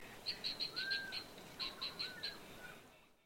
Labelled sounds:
African Green Bee-eater (Merops viridissimus)
- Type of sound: flight call
- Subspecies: viridissimus
- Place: Île du Lamantin, Parc du W, Niger
- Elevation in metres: 180
- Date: 2018-12-10 18:00